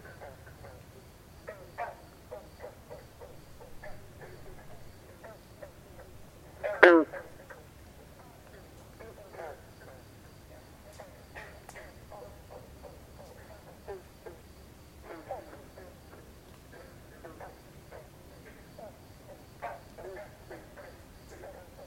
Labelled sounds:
Bronze Frog (Aquarana clamitans)
- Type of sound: advertisement call